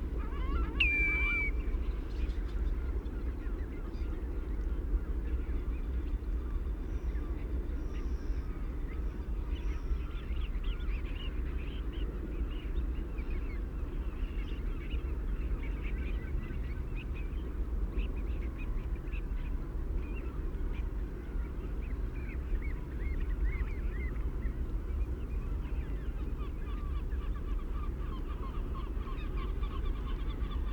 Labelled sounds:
Black-headed Gull (Chroicocephalus ridibundus)